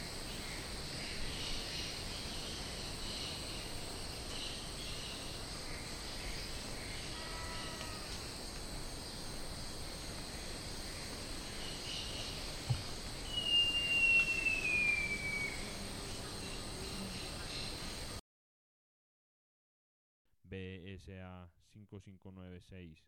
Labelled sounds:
Great Jacamar (Jacamerops aureus)